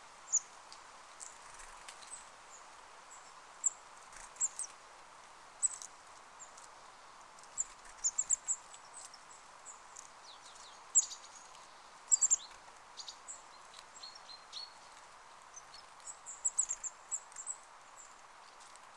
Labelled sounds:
Great Tit (Parus major)
- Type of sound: call